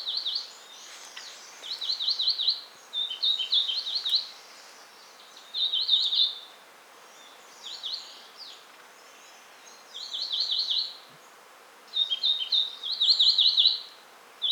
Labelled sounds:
Green Shrike-babbler (Pteruthius xanthochlorus)
- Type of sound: song